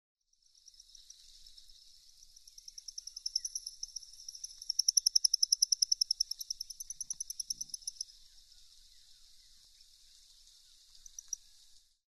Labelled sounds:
Standard-winged Nightjar (Caprimulgus longipennis)
- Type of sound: song
- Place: Mole National Park, Ghana
- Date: 2022-03-19 05:30